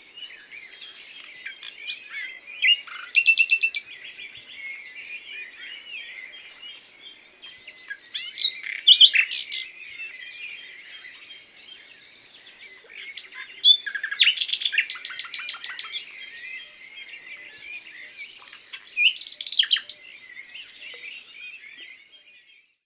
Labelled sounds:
Common Nightingale (Luscinia megarhynchos)
- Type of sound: song